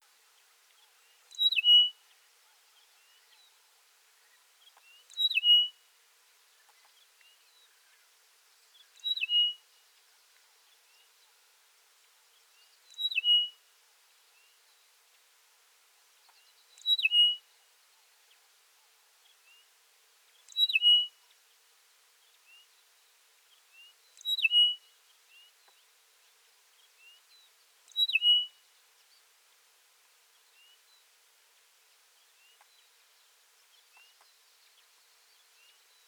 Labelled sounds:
Rosy-patched Bushshrike (Telophorus cruentus)
- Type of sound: song
- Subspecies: hilgerti
- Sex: male
- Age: adult
- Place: Samburu National Reserve, Samburu County, Kenya
- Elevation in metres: 900
- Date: 2018-04-08 07:12
- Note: Bird singing from tree stump in arid savannah, about 3 metres high. Recording extracted from camera video. Amplified and high pass filters applied to reduce camera noise using Audacity